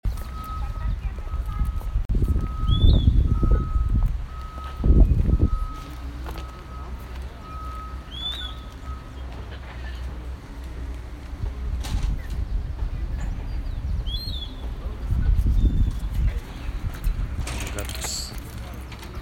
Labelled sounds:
Piratic Flycatcher (Legatus leucophaius)
- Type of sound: song
- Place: Heredia, Heredia, Heredia Province, Costa Rica
- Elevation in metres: 1100
- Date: 2017-03-24 07:00
- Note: Época en que siempre regresa a Heredia